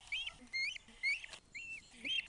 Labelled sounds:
Siberian Crane (Leucogeranus leucogeranus)
- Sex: female
- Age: juvenile
- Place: Brykin Bor, Spasskiy rayon, Ryazanskaya oblast', Russian Federation
- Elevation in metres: 100
- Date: 2012-06-24 11:00
- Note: Recording contain 5 chirp calls of 37-days-old human-raised Siberian crane chick (female)